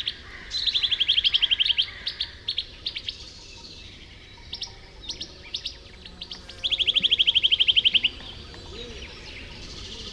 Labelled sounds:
Western Rock Nuthatch (Sitta neumayer)